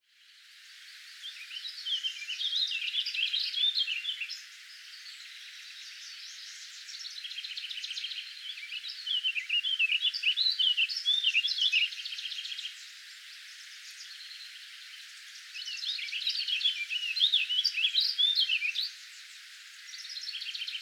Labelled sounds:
Warbling Vireo (Vireo gilvus)
- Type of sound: song
- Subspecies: gilvus
- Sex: male
- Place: Wyndham-Carseland Provincial Park, Alberta, Canada
- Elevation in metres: 900
- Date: 2016-06-12 08:24